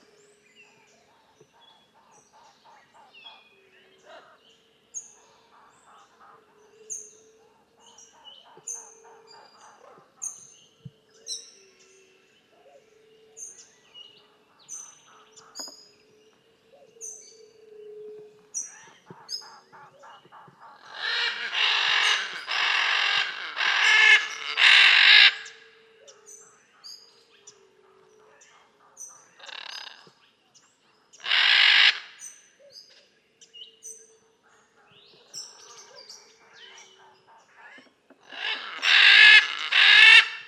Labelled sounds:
Military Macaw (Ara militaris)
- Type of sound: call